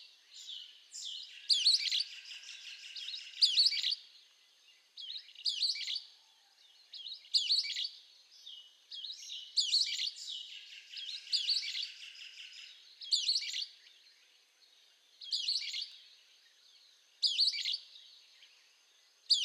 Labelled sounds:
Sulphur-bellied Flycatcher (Myiodynastes luteiventris)
- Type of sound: dawn song